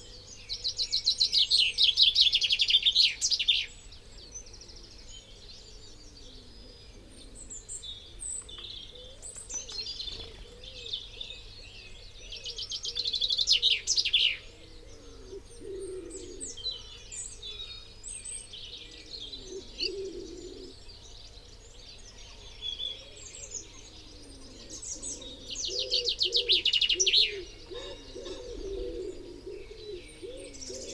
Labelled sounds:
Common Chaffinch (Fringilla coelebs)
- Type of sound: song